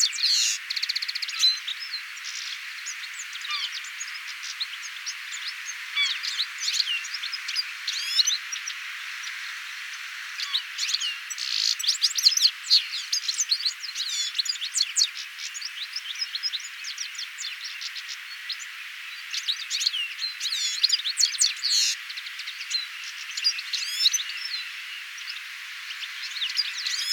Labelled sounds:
European Goldfinch (Carduelis carduelis)
- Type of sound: song